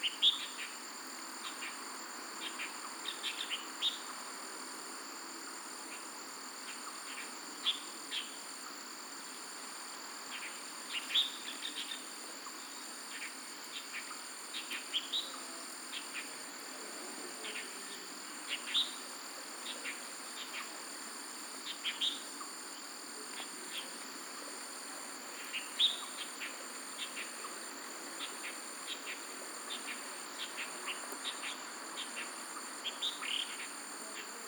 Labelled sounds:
Collared Finchbill (Spizixos semitorques)